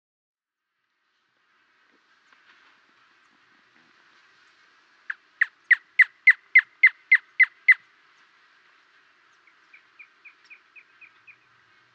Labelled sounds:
Sandy Gallito (Teledromas fuscus)
- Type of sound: song
- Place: West of Amaicha del Valle, Tucuman, Argentina
- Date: 2013-10-13 13:00